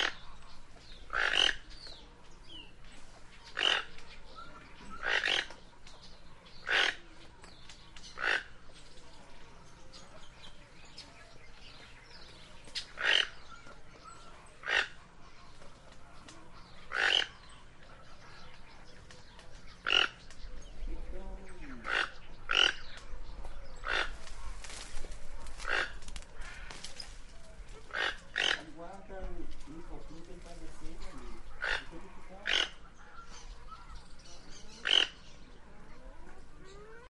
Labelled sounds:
Toco Toucan (Ramphastos toco)
- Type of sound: song